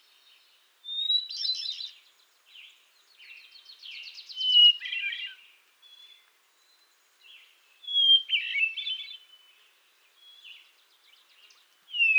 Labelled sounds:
Hermit Thrush (Catharus guttatus)
- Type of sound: song